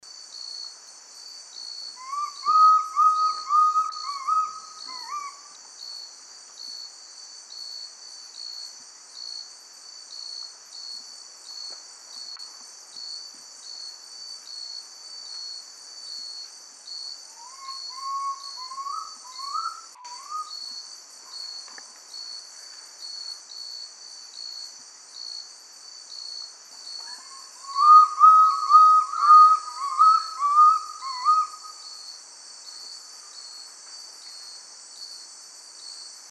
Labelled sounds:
Oriental Bay Owl (Phodilus badius)
- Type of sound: song
- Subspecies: badius
- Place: Tenegang tributary, Lower Kinabatangan River, Sabah, Borneo, Malaysia
- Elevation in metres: 10
- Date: 2019-03-14 20:05